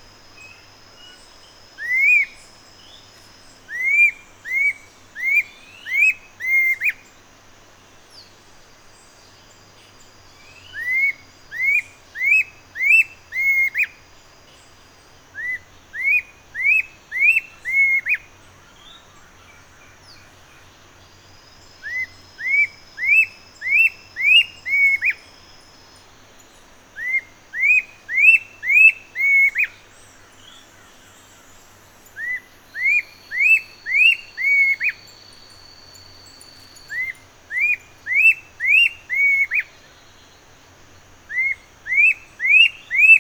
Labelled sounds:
Ochraceous Attila (Attila torridus)